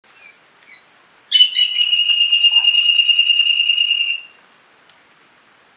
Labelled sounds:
Rufous-capped Antthrush (Formicarius colma)
- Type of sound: alarm call, song
- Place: Trilha dos Tucanos, Tapirai, São Paulo, Brazil
- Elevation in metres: 750
- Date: 2018-09-10 8:53